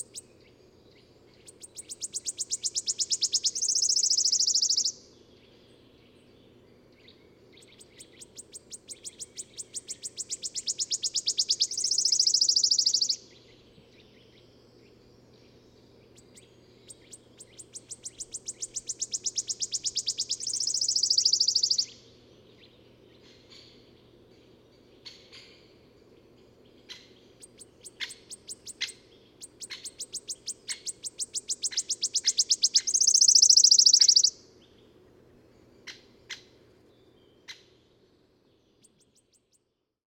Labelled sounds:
Wood Warbler (Phylloscopus sibilatrix)
- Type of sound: song